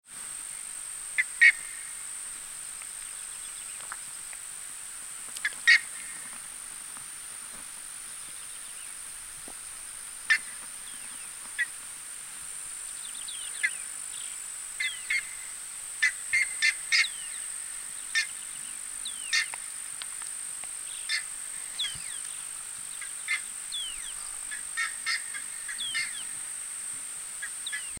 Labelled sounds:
Buff-necked Ibis (Theristicus caudatus)
- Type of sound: song
- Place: Bom Jardim da Serra, Santa Catarina, Brazil
- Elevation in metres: 1400
- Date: 2009-12-04